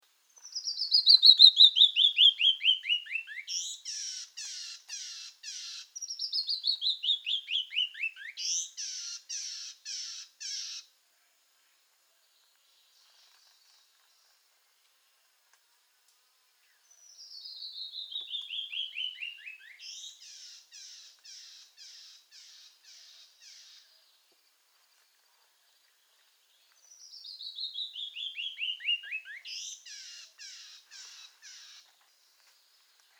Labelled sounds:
Canyon Wren (Catherpes mexicanus)
- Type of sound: song
- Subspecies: conspersus
- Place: Leslie Canyon National Wildlife Refuge, Cochise County, Arizona, United States
- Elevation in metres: 1400
- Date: 2020-07-16 05:38